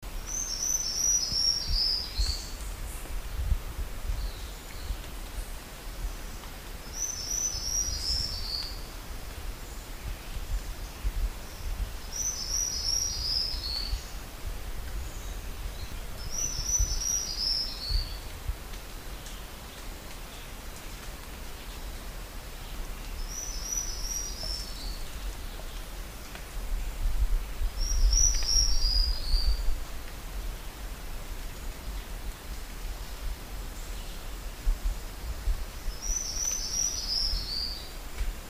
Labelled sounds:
Squamate Antbird (Myrmoderus squamosus)
- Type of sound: song
- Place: RPPN Prima Luna, Nova Trento, Santa Catarina, Brazil
- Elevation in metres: 650
- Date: 2010-02-11 07:30